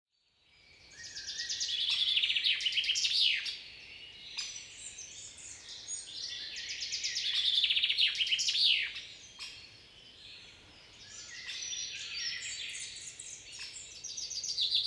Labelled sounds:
Common Chaffinch (Fringilla coelebs)
- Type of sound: song
- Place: Kvasovo, Berehivs'kyi district, Zakarpattia Oblast, Ukraine
- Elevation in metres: 130
- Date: 2023-04-29 09:55